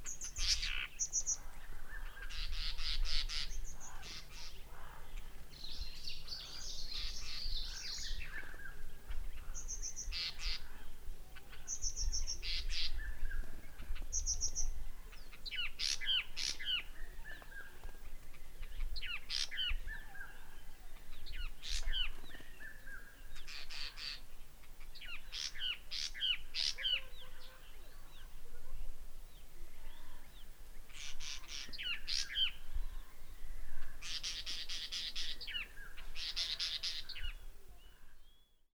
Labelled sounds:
Southern Black Tit (Melaniparus niger)
- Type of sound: call